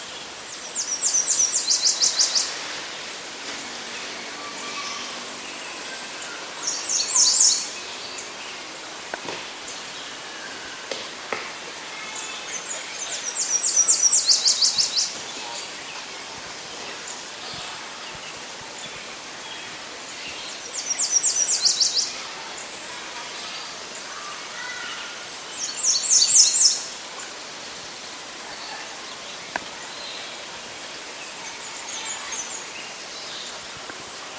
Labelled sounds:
American Redstart (Setophaga ruticilla)
- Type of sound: song